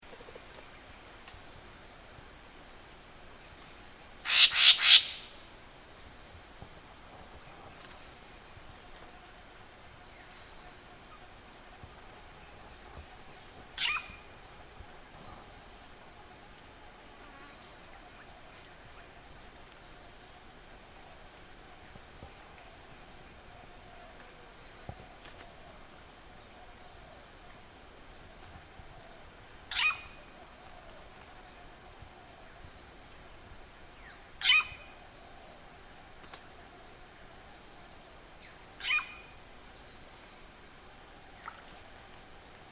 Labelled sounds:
Racket-tailed Treepie (Crypsirina temia)
- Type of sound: call
- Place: Sorng Rokavorn Community Forest, Oddar Meanchey Province, Cambodia
- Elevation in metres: 60
- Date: 2010-11-27 10:50